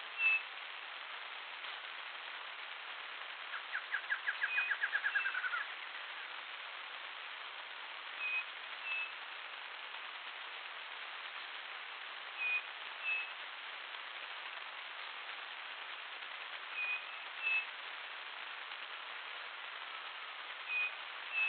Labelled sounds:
Striped Cuckoo (Tapera naevia)
- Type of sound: song